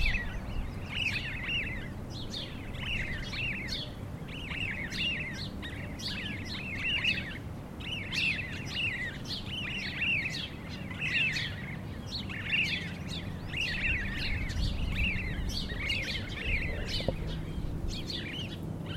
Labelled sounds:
Grey Hypocolius (Hypocolius ampelinus)
- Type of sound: call